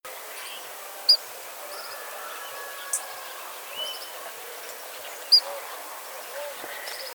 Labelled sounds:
Vermilion Flycatcher (Pyrocephalus obscurus)
- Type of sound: call
- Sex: male
- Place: Mana Dulce, Cundinamarca, Colombia
- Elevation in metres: 380
- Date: 2020-06-08 07:30